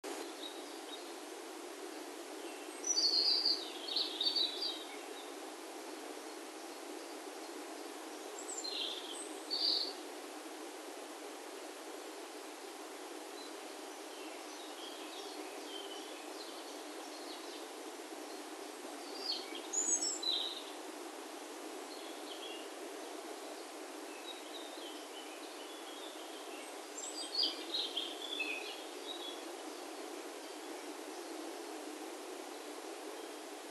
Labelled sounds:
European Robin (Erithacus rubecula)
- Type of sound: song
- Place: Siebentischwald, Augsburg, Bavarian Swabia, Bavaria -weLAGERÄ-kl.tan2, Germany
- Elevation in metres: 500
- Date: 2016-05-11 07:30